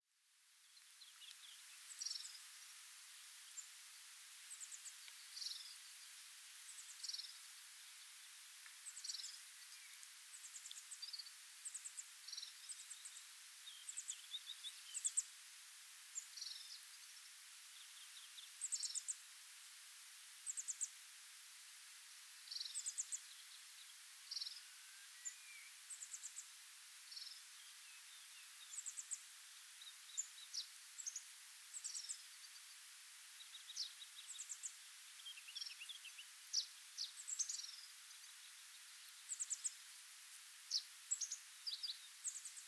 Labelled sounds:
Red-fronted Serin (Serinus pusillus)
- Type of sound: call
- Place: Manem, Шугнанский район, Горно-Бадахшанская автономная область, Tajikistan
- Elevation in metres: 2400
- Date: 2022-06-17 09:30